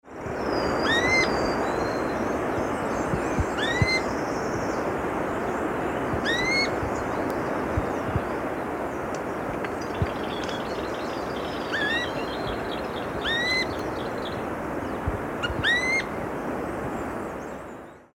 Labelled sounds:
Rufous Spinetail (Synallaxis unirufa)
- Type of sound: song
- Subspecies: unirufa
- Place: Napo: Salcedo-Tena road at Río Anatenorio, Ecuador
- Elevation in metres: 3050
- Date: 1996-01-19 06:10